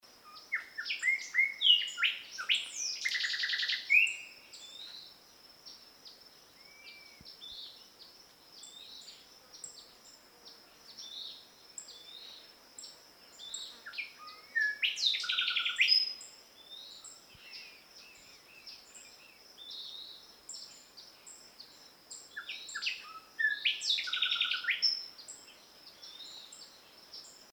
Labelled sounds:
Sinaloa Wren (Thryophilus sinaloa)
- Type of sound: song
- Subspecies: cinereus
- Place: Km 196 on Hwy 16 to Yecora, Sonora, Mexico
- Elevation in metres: 900
- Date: 2009-08-20 13:57